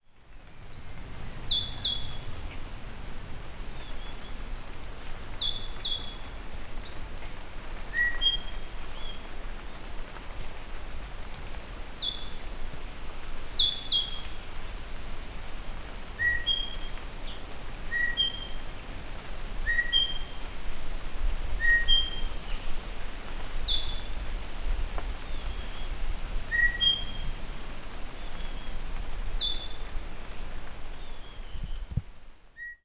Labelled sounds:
Lesser Racket-tailed Drongo (Dicrurus remifer)
- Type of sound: song
- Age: adult
- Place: Fraser's Hill, Pahang, Malaysia
- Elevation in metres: 1200
- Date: 2022-12-14 07:30
- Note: Vocalising bird on old road below gatehouse